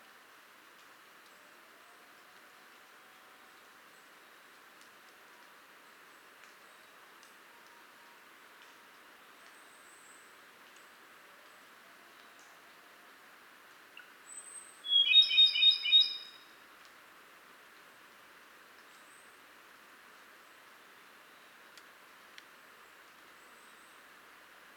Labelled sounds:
Ryukyu Robin (Larvivora komadori)
- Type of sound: song